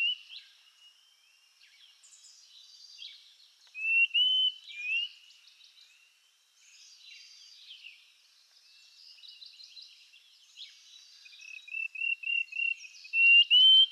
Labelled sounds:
Greater Pewee (Contopus pertinax)